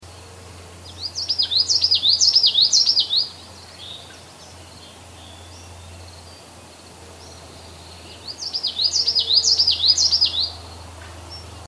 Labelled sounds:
Common Yellowthroat (Geothlypis trichas)
- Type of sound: song
- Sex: male
- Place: Lancy Brook Wetlands Brookline / Mason, Hillsborough County, New Hampshire, United States
- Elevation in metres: 120
- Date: 2018-06-18 10:00
- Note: Shortened from orginal recording